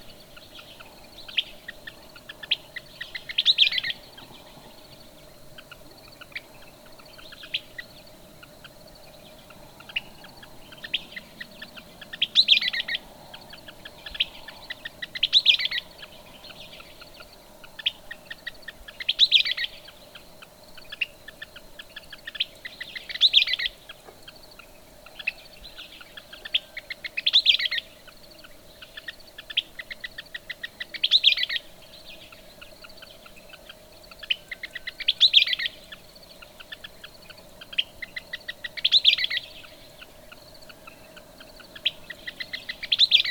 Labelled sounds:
Western Kingbird (Tyrannus verticalis)
- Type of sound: song